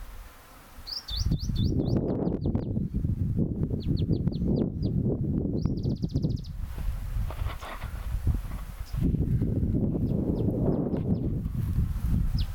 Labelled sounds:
Dusky Sunbird (Cinnyris fuscus)
- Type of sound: call
- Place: Leeuberg Wes, Ferreira, Free State, South Africa
- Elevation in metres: 1500
- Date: 2021-08-08 09:00